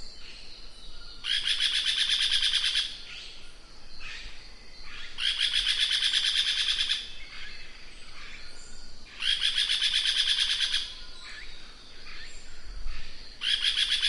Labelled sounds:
Para Foliage-gleaner (Automolus paraensis)
- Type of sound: song